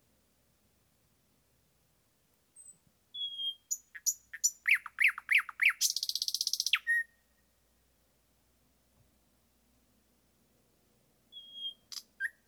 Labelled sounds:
Thrush Nightingale (Luscinia luscinia)
- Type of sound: song